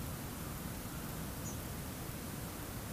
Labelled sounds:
Spotted Flycatcher (Muscicapa striata)
- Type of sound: call, flight call, nocturnal flight call
- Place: Filey, North Yorkshire, England, United Kingdom
- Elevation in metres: 40
- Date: 2022-05-17 00:48